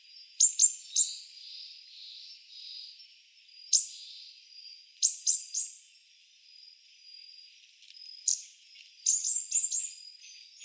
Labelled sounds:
Seychelles Sunbird (Cinnyris dussumieri)
- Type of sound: call
- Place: Port Glaud, Seychelles
- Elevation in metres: 500
- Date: 2017-10-26 18:00